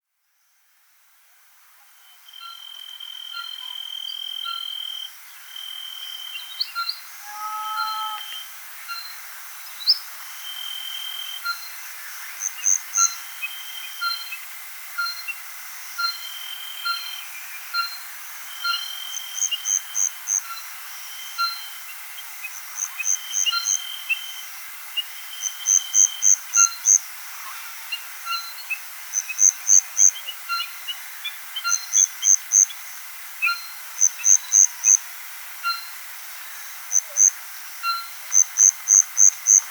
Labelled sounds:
Gambian Epauletted Fruit Bat (Epomophorus gambianus)
- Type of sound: social call
- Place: Ille de Jata, Guinea-Bissau
- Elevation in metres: 0
- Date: 2020-01-17 19:23